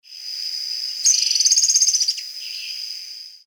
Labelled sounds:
Southern Bristle Tyrant (Pogonotriccus eximius)
- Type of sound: song
- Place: Ocampos, San Rafael, Itapua, Paraguay
- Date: 2001-10-16